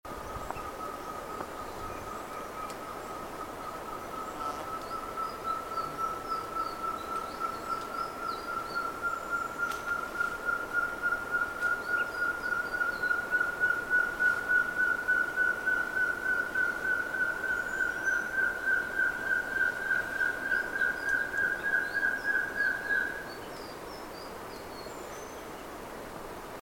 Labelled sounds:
Red-breasted Partridge (Arborophila hyperythra)
- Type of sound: song
- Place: Kinabalu National Park, Sabah, Malaysia
- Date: 2010-03-20